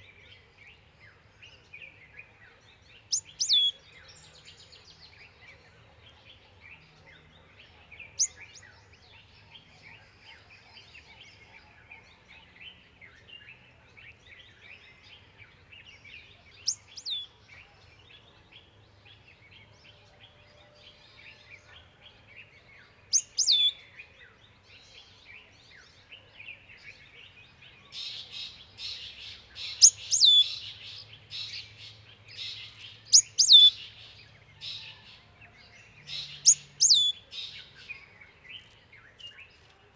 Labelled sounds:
Kurrichane Thrush (Turdus libonyana)
- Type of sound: call